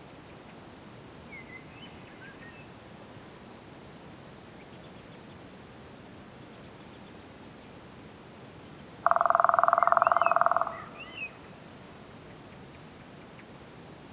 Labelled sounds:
Grey-headed Woodpecker (Picus canus)